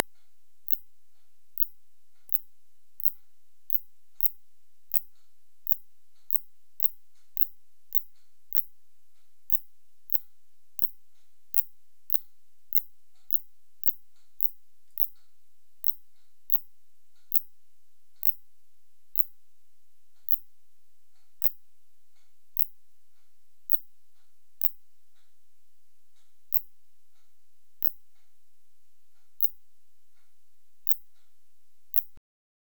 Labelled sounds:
Mediterranean Katydid (Phaneroptera nana)
- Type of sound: ? calling song
- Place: Baden-Württemberg, Heidelberg, 28 vii 2018, coll. Martina Heller, location:, Germany
- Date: 2018-08-01 03:24